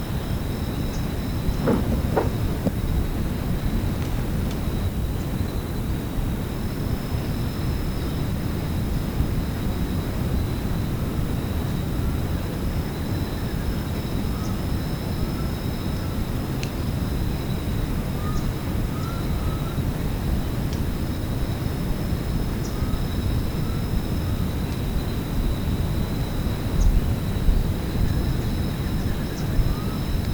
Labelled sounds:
Golden-crowned Warbler (Basileuterus culicivorus)
- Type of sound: call
- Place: Carratera San Ramón - San Joaquín, Beni, Bolivia
- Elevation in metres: 130
- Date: 2000-07-01 07:00
- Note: Recording almost certainly includes an individual recorded in XC358427. Review of recordings 16-17 years after made - uncertain whether the individuals recorded were seen or whether playback was used. Amplified 14 dB in Audacity Gallery Forest/Scrub/Indundated grassland complex (budget gear) Mono 14dB amplif Sennheiser MKE300 to Sony CM-20DV Dictaphone